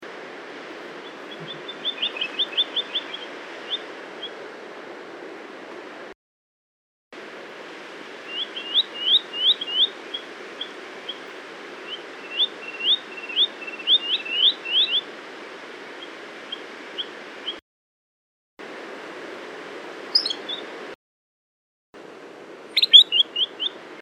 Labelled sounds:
Spotted Sandpiper (Actitis macularius)
- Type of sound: alarm call, call, song
- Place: Alpine Meadows, Placer County, California, United States
- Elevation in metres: 2100
- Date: 2016-06-07 17:35
- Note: A variety of song and calls from an interacting pair; using mostly terminology of Pieplow 2017: at 2 sec seems to be a 'pip series' of calls, in second section (8-10 sec) is typical song quickly followed by what Pieplow refers to as 'slower, burry song' and is called epigamic calls in the BNA account (after Heidemann & Orick 1976). I am not sure what to call the other calls (at 20 sec, third section; 23-24 sec last section); This all took place along the edges of a small retention basin just below the ski area; the background noise is from water flowing over a small check dam